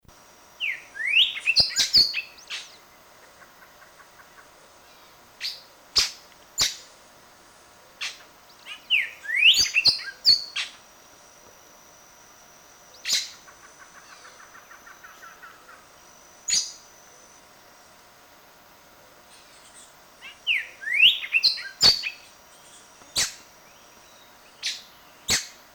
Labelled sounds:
Cinnamon-bellied Saltator (Saltator grandis)
- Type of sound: song
- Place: Cockscomb Basin Jaguar Preserve, Dangriga Prov., Belize
- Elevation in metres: 70
- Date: 1994-03-14